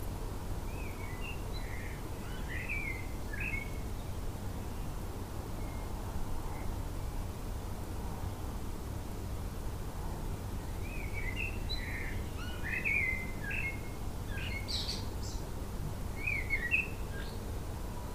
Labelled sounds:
Common Blackbird (Turdus merula)
- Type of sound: song
- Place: Roosendaal, Roosendaal, Noord-Brabant, Netherlands
- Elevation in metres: 10
- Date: 2021-04-04 20:34